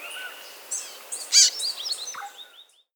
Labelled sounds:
Yellow-bellied Seedeater (Sporophila nigricollis)
- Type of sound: call
- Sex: male
- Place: Mana Dulce, Cundinamarca, Colombia
- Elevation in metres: 380
- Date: 2020-05-16 08:00